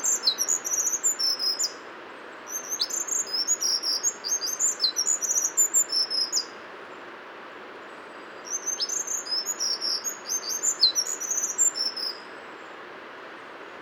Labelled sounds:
Plumbeous Water Redstart (Phoenicurus fuliginosus)
- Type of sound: song